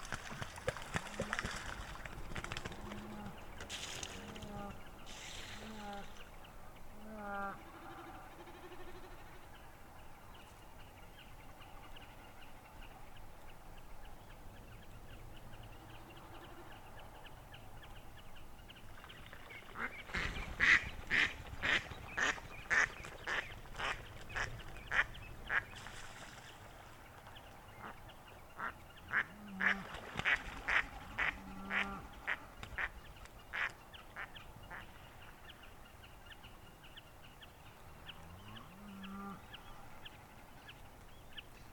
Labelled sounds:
Mallard (Anas platyrhynchos)